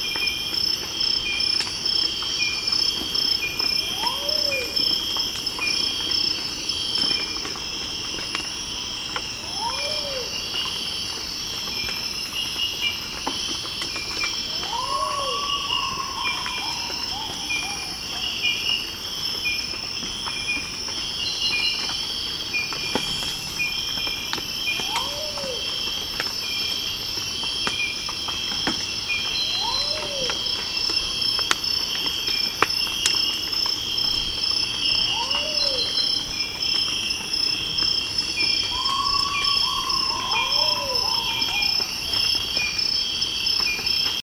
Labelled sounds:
Long-tailed Potoo (Nyctibius aethereus)
- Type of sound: song